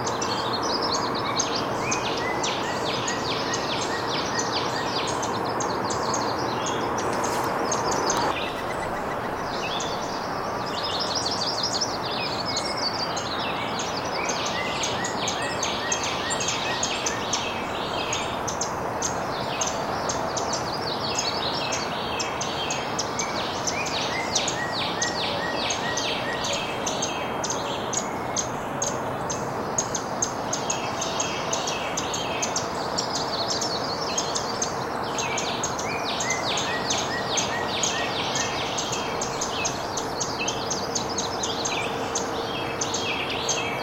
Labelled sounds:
Palm Warbler (Setophaga palmarum)